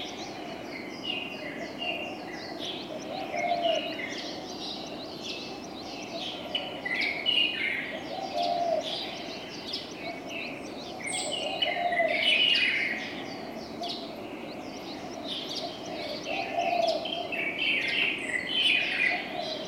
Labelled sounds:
Pale Thrush (Turdus pallidus)
- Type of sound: call